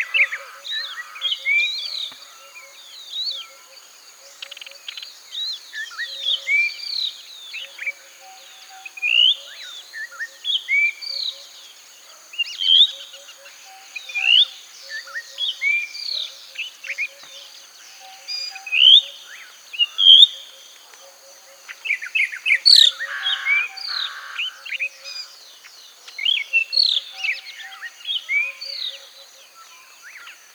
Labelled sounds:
Rüppell's Robin-Chat (Cossypha semirufa)
- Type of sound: song